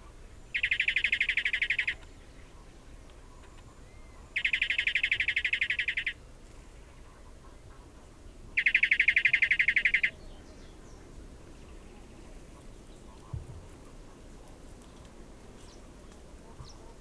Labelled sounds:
Mangrove Vireo (Vireo pallens)
- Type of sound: call